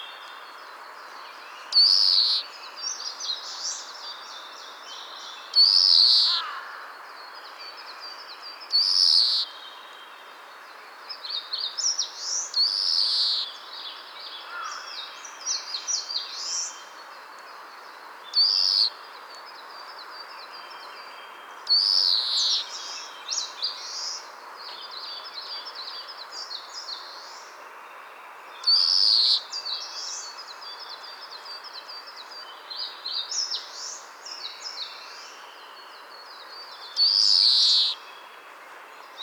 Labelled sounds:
Grey-capped Greenfinch (Chloris sinica)
- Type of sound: call, territorial call
- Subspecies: minor
- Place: Chitose, Hokkaido, Japan
- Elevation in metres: 40
- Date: 2011-06-11 07:00